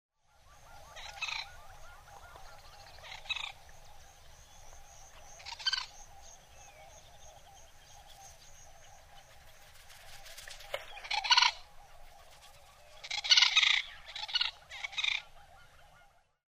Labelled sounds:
Vinaceous Dove (Streptopelia vinacea)
- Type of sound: call
- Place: Bawku West, Upper East Region, Ghana
- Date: 2022-03-14 07:00
- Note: Calls in chasing flight